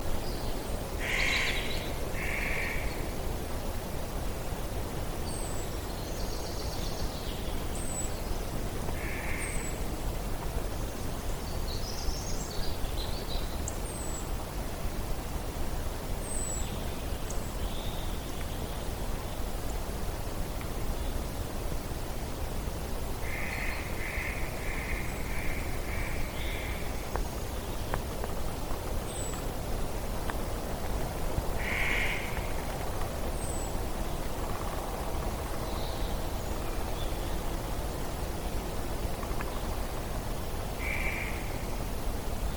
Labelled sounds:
Spotted Nutcracker (Nucifraga caryocatactes)
- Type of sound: call
- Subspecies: caryocatactes
- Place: Beskid Zywiecki Mountains, Poland
- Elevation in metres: 500
- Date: 2011-06-12